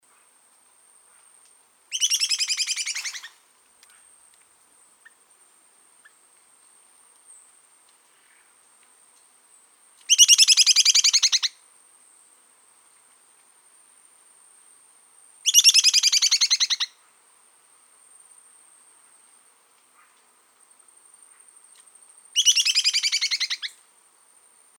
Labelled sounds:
White-shouldered Fire-eye (Pyriglena leucoptera)
- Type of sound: call
- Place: Road to Remanso, Lençóis, Chapada Diamantina, BA, Brazil
- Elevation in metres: 400
- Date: 2001-11-22 15:46
- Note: Humid forest. Male. This is Call A in our DVD-ROM 'Birds of Brazil'